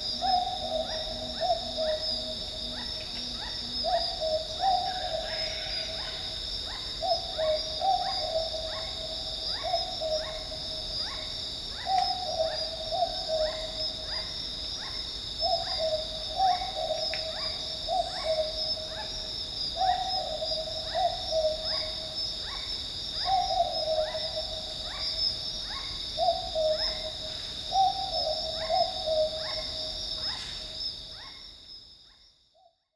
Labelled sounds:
Australian Boobook (Ninox boobook)
- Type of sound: song